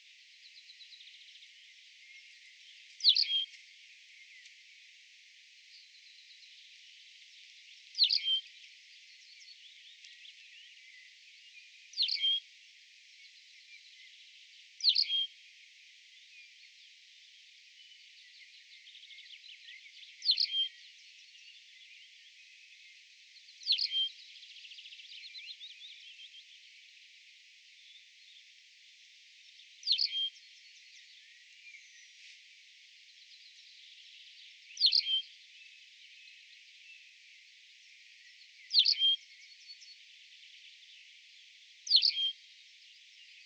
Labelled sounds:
Tawny Pipit (Anthus campestris)
- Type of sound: song